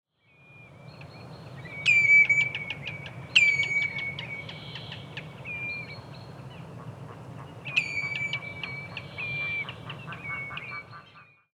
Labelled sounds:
Common Redshank (Tringa totanus)
- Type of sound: call
- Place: Storsjödeltat, Ljungdalen Jämtland, Sweden
- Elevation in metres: 550
- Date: 2022-06-02 19:30